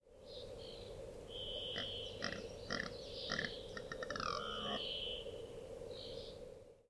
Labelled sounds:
Smew (Mergellus albellus)
- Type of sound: song
- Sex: male
- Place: Malå Municipality, Västerbottens län, Sweden
- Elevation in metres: 380
- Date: 2020-05-28 05:00